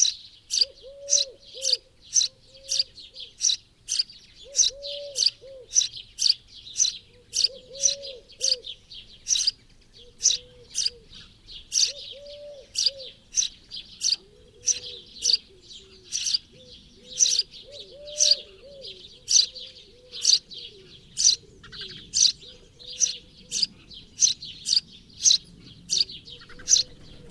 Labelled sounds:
Eurasian Tree Sparrow (Passer montanus)
- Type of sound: call